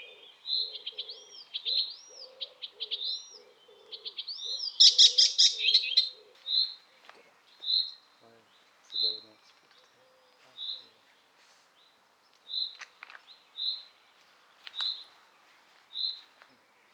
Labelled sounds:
Icterine Warbler (Hippolais icterina)
- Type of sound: song